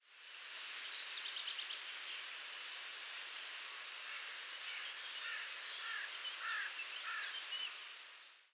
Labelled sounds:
Spotted Flycatcher (Muscicapa striata)
- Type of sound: song
- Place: les Goureux, Vourey, France
- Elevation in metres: 190
- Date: 2006-05-24 11:00